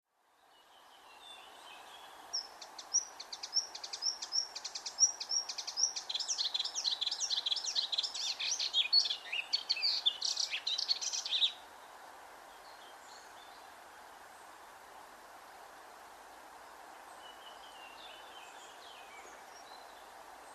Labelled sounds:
Melodious Warbler (Hippolais polyglotta)
- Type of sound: imitation, song
- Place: Sete Fontes, São Victor (near Braga) Braga, Portugal
- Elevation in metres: 220
- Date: 2020-05-18 10:47